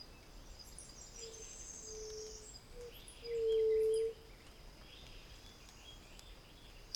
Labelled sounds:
White-tipped Dove (Leptotila verreauxi)
- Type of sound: song
- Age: adult
- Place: Berduc, Departamento Colón, Entre Ríos, Argentina
- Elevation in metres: 20
- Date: 2021-01-31 07:00